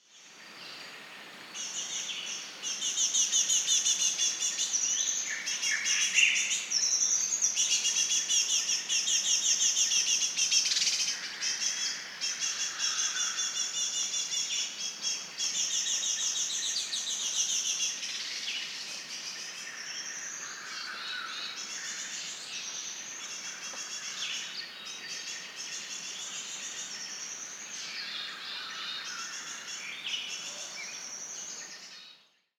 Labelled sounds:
White-bellied Erpornis (Erpornis zantholeuca)
- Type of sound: call
- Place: Phu Khieo Wildlife Sanctuary, Thailand
- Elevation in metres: 850
- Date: 2017-12-06 08:00